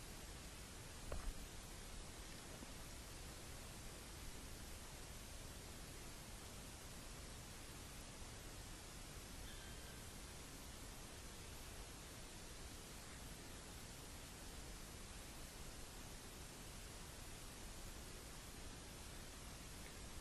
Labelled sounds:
Black Woodpecker (Dryocopus martius)
- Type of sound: call